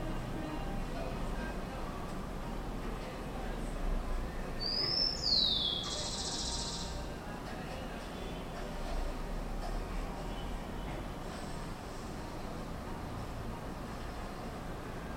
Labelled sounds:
Rufous-collared Sparrow (Zonotrichia capensis)
- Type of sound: song